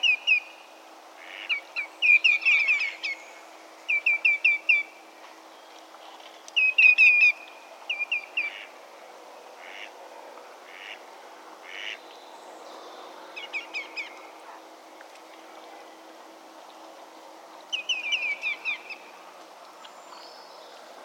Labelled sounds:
Common Greenshank (Tringa nebularia)